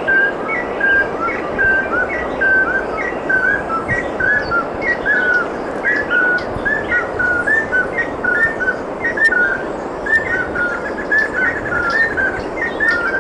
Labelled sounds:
Chestnut-headed Crake (Rufirallus castaneiceps)
- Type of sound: duet